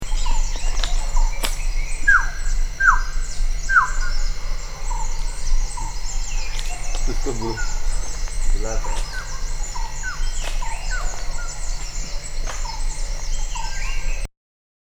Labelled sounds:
Malabar Trogon (Harpactes fasciatus)
- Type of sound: song
- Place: Molem National Park, Goa, India
- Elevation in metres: 100
- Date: 2015-03-06 07:30
- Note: Recorded in the Backwoods Camp campus